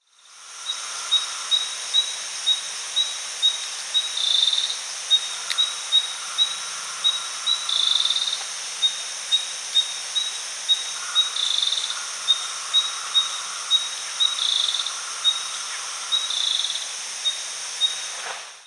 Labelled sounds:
Little Pied Flycatcher (Ficedula westermanni)
- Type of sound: call
- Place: Gunung Halimun NP, West Java, Indonesia
- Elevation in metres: 1300
- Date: 2015-02-18 08:30